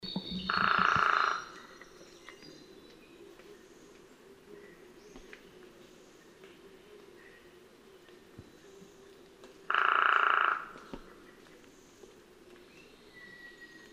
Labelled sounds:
Hairy Woodpecker (Leuconotopicus villosus)
- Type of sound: drumming
- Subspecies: sanctorum
- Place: Campamento El Triunfo, Chiapas, Mexico
- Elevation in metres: 1900
- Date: 2015-03-23 10:21